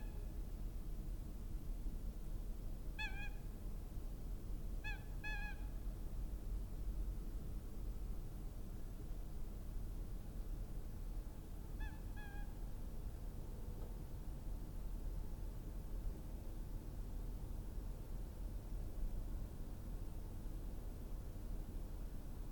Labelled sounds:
Eurasian Coot (Fulica atra)